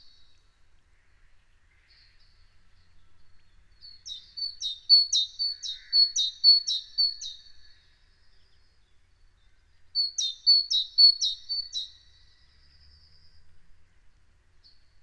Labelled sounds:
Great Tit (Parus major)
- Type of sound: song